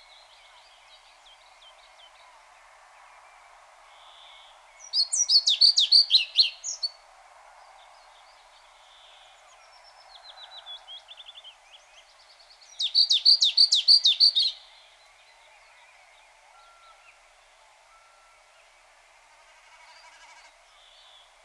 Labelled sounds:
European Pied Flycatcher (Ficedula hypoleuca)